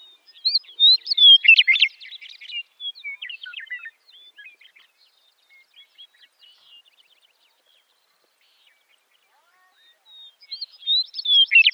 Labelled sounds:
Western Meadowlark (Sturnella neglecta)